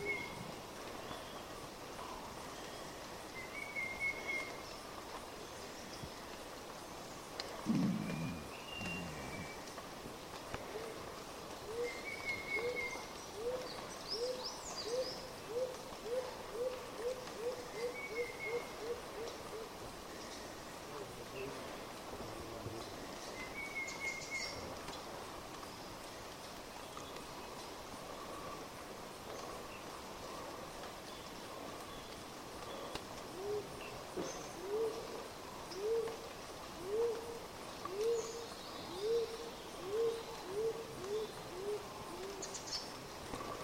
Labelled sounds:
Ashy Robin (Heteromyias albispecularis)
- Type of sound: call